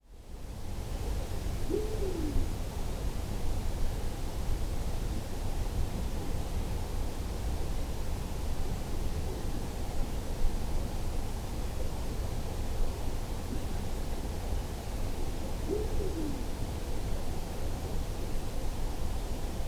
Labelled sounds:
Eurasian Eagle-Owl (Bubo bubo)
- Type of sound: song
- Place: Hochtaunuskreis (near Kronberg im Taunus), Darmstadt, Hessen, Germany
- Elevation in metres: 700
- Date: 2020-04-11 03:00